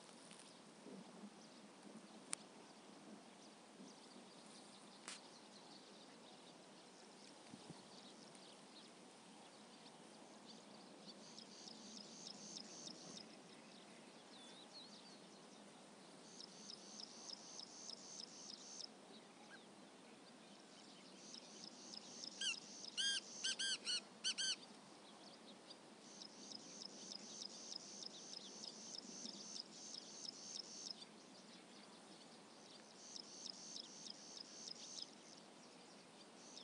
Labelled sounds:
Black Francolin (Francolinus francolinus)
- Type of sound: song